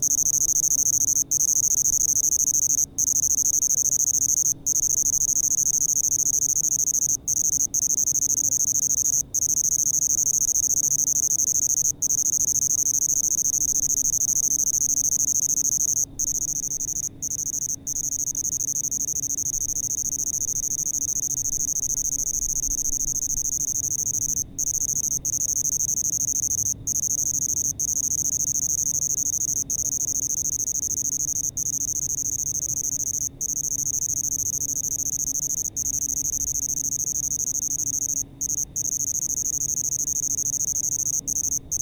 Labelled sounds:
Svercus palmetorum
- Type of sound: calling song